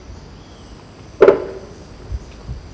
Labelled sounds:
Red-necked Woodpecker (Campephilus rubricollis)
- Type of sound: song
- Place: Cocha Cashu Biological Station, Manu National Park, Peru
- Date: 2001-08-23
- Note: single drum. Habitat: Evergreen lowland forest, Flood plain forest. Ref: CC4A183